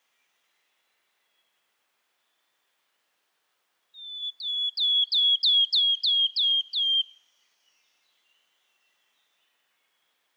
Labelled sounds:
Wood Warbler (Phylloscopus sibilatrix)
- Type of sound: song